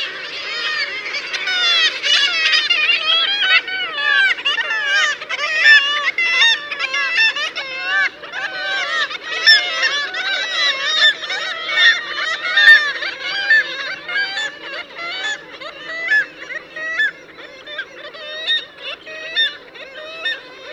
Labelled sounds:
Black-legged Kittiwake (Rissa tridactyla)
- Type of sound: call